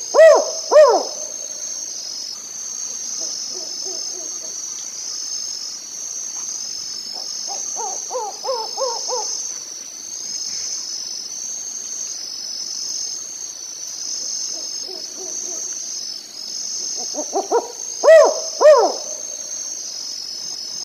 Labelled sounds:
Black-banded Owl (Strix huhula)
- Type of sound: song